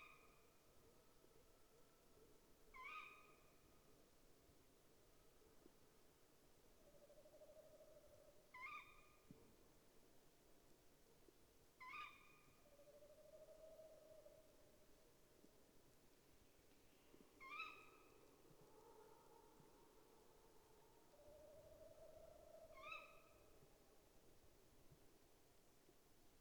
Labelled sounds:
Tawny Owl (Strix aluco)